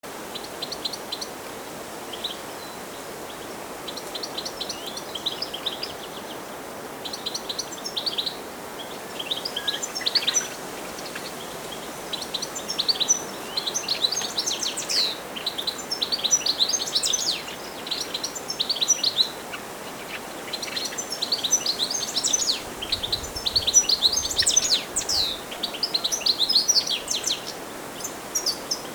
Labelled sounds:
European Goldfinch (Carduelis carduelis)
- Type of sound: call, song
- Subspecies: volgensis
- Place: Staroye Kotyakovo, Batyrevskiy rayon, Chuvash Republic, Russian Federation
- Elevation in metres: 90
- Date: 2014-07-26 17:00